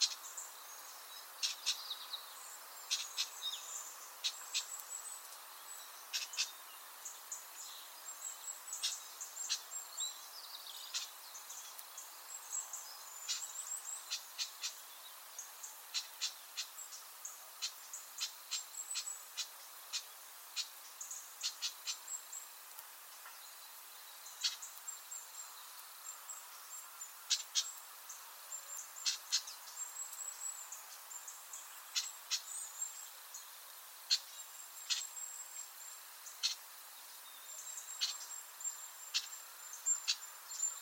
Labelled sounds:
Eurasian Reed Warbler (Acrocephalus scirpaceus)
- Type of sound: call